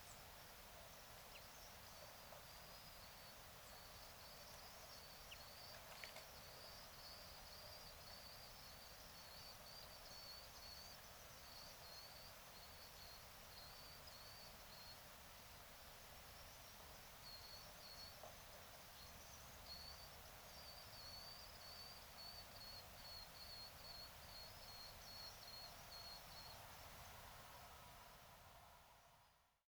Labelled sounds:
White-rumped Swift (Apus caffer)
- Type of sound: begging call